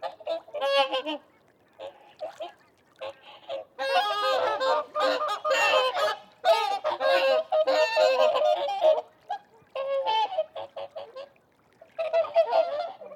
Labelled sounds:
Whooper Swan (Cygnus cygnus)
- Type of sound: call